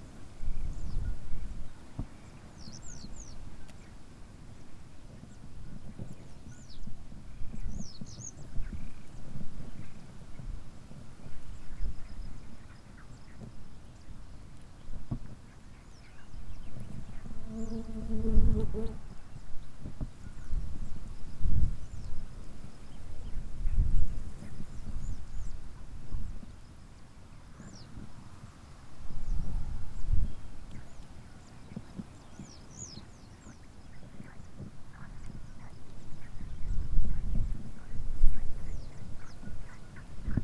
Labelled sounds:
Western Yellow Wagtail (Motacilla flava)
- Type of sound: call